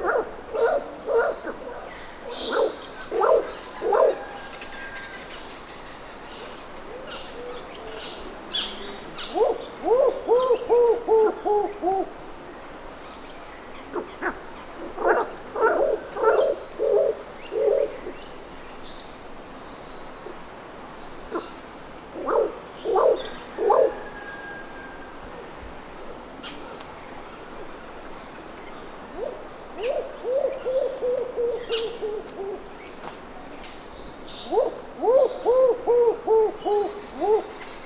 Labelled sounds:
Island Imperial Pigeon (Ducula pistrinaria)
- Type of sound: song